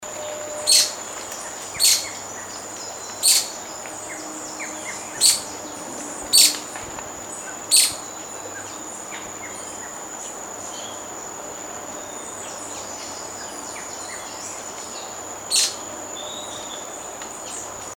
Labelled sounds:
Stub-tailed Antbird (Sipia berlepschi)
- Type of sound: alarm call
- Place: Near Pedro Vicente Maldonado, Pichincha, Ecuador
- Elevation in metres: 450
- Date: 2009-06-01 08:45
- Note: Alarms given in resposnse to playback